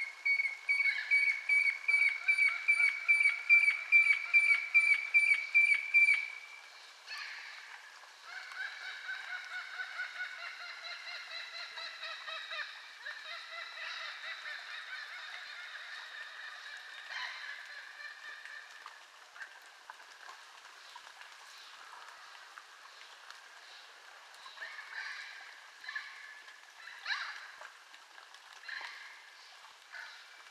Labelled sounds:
Eared Quetzal (Euptilotis neoxenus)
- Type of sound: song